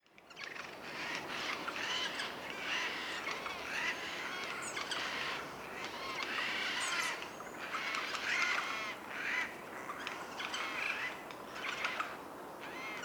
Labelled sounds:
Eurasian Jay (Garrulus glandarius)
- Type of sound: call, flight call, song
- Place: ROD Browarnik (near Tychy), Tychy, śląskie, Poland
- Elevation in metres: 260
- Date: 2021-02-18 10:45
- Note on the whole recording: About 10 birds sitting on the tree. Mixed forest, ME 66, ZOOM H5